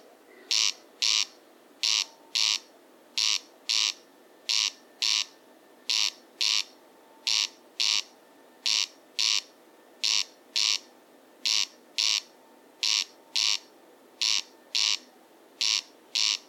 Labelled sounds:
Corn Crake (Crex crex)
- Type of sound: song